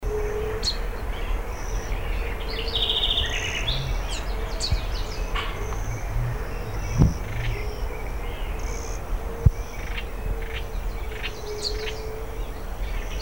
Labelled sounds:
House Wren (Troglodytes aedon)
- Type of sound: song
- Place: Reserva Los Besotes_Vereda Los Besotes (Cerro Los Besotes), municipio Valledupar, Cesar, Colombia
- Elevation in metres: 370
- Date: 2001-05-27 07:00